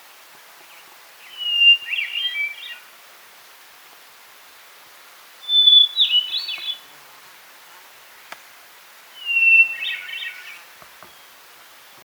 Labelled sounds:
Hermit Thrush (Catharus guttatus)
- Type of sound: song